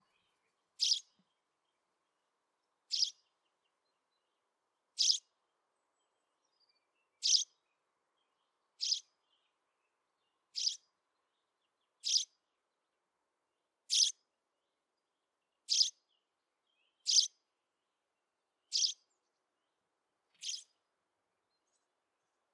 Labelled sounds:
Eurasian Tree Sparrow (Passer montanus)
- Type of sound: call
- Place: Ljungsbro, Linköping Municipality, Östergötlands län, Sweden
- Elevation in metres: 80
- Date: 2021-06-27 10:30
- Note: Bird in villa garden. Sitting on house roof